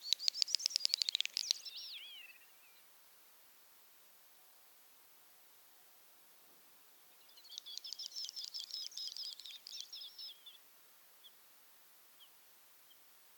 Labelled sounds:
Great Snipe (Gallinago media)
- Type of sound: song